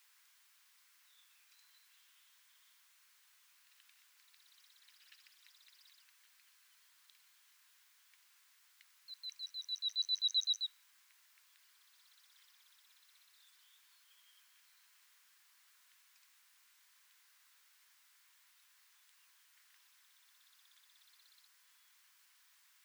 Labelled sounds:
Brewer's Sparrow (Spizella breweri)
- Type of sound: song